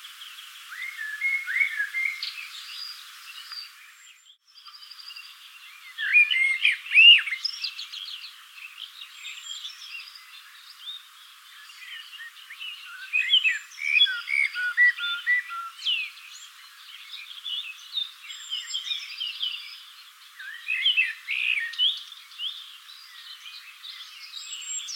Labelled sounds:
Common Blackbird (Turdus merula)
- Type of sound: song